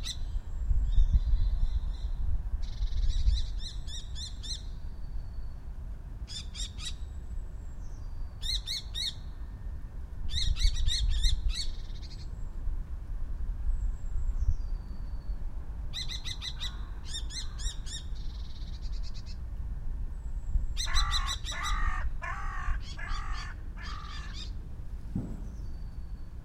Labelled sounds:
Common Kestrel (Falco tinnunculus)
- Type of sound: flight call